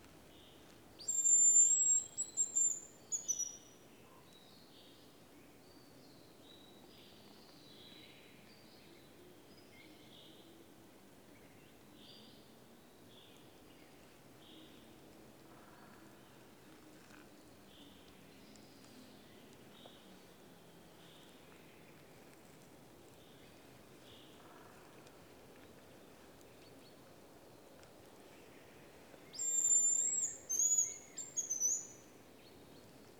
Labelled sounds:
Hazel Grouse (Tetrastes bonasia)
- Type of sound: song